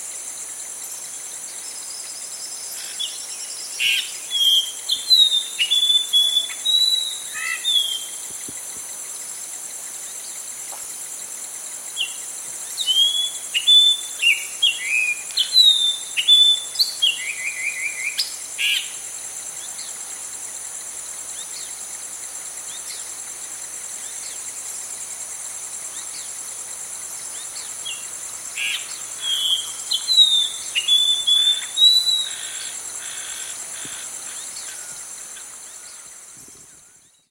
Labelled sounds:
Epaulet Oriole (Icterus cayanensis)
- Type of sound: song
- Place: Piste Eskol, Roura, French Guiana
- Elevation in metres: 10
- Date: 2019-08-22 18:00